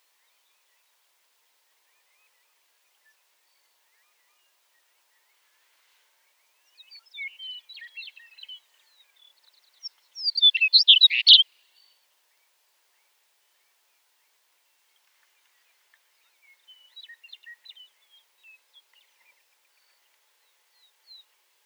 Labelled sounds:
Chestnut-collared Longspur (Calcarius ornatus)